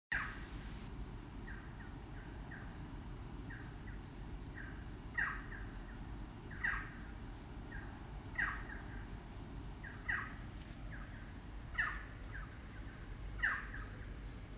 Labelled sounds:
Little Friarbird (Philemon citreogularis)
- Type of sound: call
- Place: Shute Harbour Rd at Adv Whitsunday (near Cannonvale), Whitsunday Regional, Queensland, Australia
- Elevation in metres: 10
- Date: 2019-12-08 04:30
- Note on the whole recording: At campsite, bird called incessantly before dawn for at least 30 mins. Had two types of call, only slightly different which it alternated between